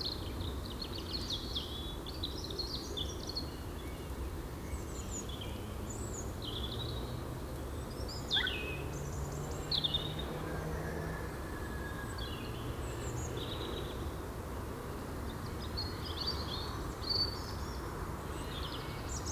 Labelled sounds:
Lady Amherst's Pheasant (Chrysolophus amherstiae)
- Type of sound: call